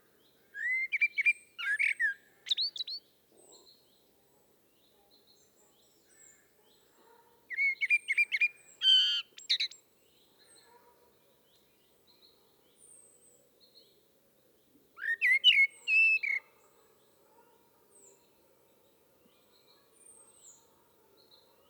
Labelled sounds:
Common Blackbird (Turdus merula)
- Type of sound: song